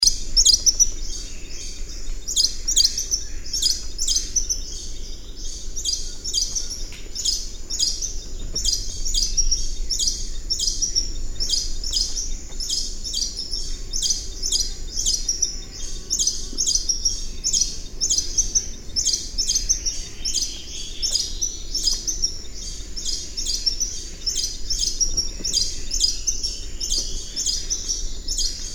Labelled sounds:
Long-tailed Hermit (Phaethornis superciliosus)
- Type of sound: song
- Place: São Gabriel da Cachoeira, Amazonas, Brazil
- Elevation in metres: 70
- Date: 2004-08-05 08:58
- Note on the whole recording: right bank of rio Negro - low forest with dense, thin trees on sandy soil - at same lek as recorded in XC343640